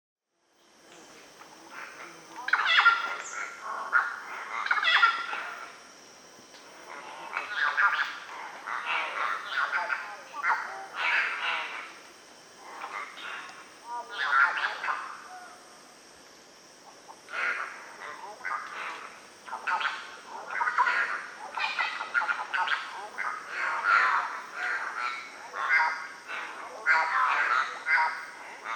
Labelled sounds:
Yellow-faced Myna (Mino dumontii)
- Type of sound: Song
- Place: Paupe, Frieda River, East Sepik Province, Papua New Guinea
- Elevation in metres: 65
- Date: 2010-06-02 11:20